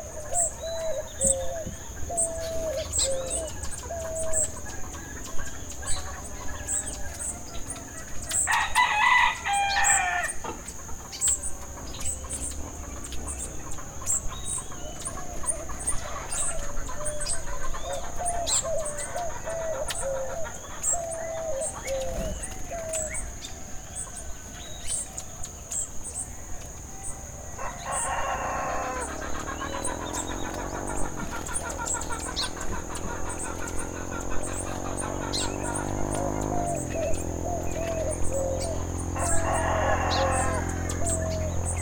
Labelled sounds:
Bananaquit (Coereba flaveola)
- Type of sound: call